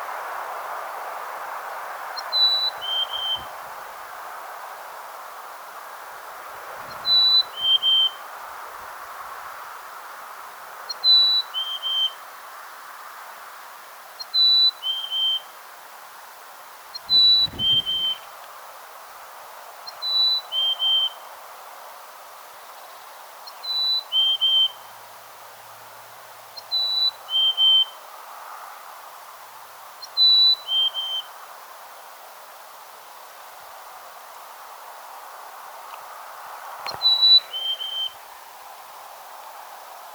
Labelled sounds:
Mountain Chickadee (Poecile gambeli)
- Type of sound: song